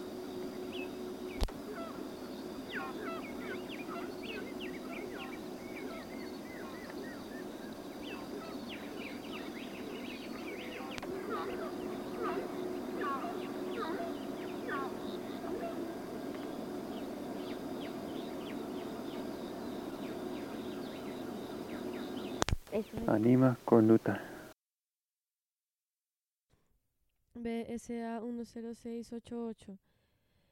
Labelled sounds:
Horned Screamer (Anhima cornuta)
- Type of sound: song